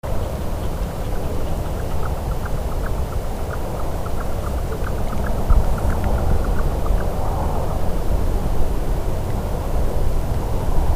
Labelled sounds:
Jack Snipe (Lymnocryptes minimus)
- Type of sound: song
- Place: Babowo (near Przybiernów), goleniowski, Województwo zachodniopomorskie, Poland
- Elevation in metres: 20
- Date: 2011-04-09 22:30